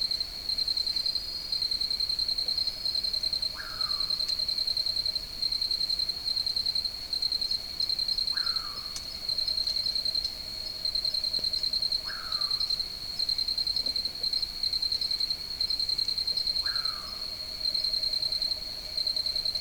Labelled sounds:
Ocellated Poorwill (Nyctiphrynus ocellatus)
- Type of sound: song